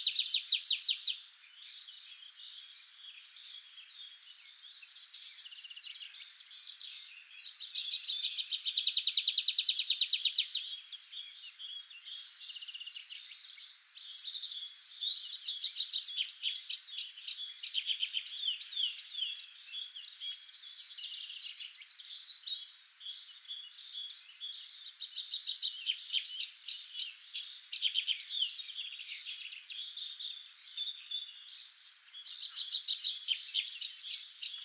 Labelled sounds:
Tree Pipit (Anthus trivialis)
- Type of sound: song